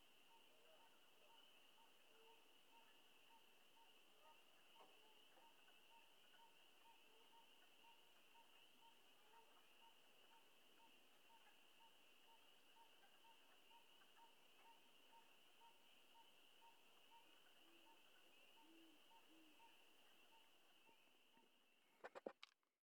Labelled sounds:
Northern Saw-whet Owl (Aegolius acadicus)
- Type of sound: song